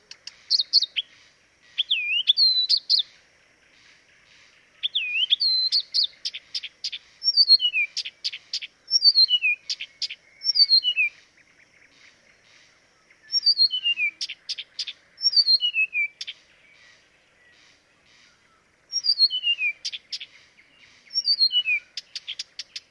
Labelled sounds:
Blyth's Reed Warbler (Acrocephalus dumetorum)
- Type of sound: song